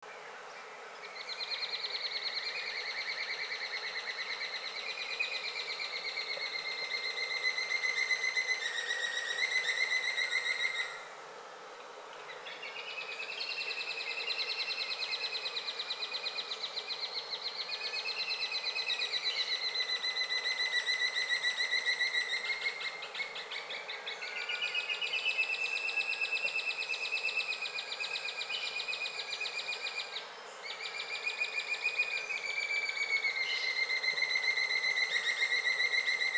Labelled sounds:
Tschudi's Woodcreeper (Xiphorhynchus chunchotambo)
- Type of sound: song
- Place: Purus River, Boca do Acre, State of Amazonas, Brazil
- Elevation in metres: 1505
- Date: 2017-07-19 07:00
- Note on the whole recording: FCF 2707